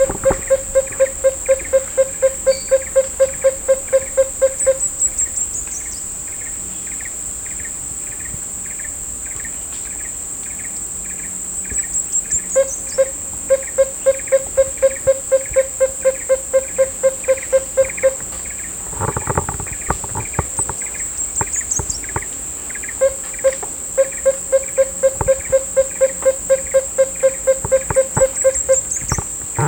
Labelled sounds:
Red-crowned Barbet (Psilopogon rafflesii)
- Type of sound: call, song
- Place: Klias Forest Reserve, Beaufort, Sabah, Malaysia
- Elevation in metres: 30
- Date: 2018-07-21 15:30